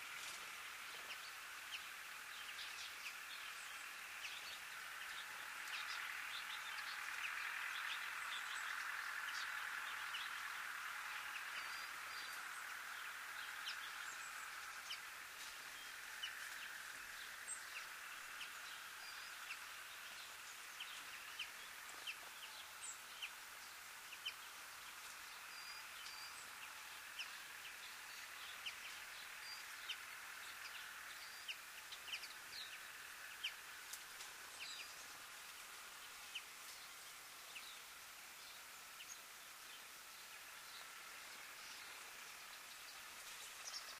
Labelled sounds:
Common Chaffinch (Fringilla coelebs)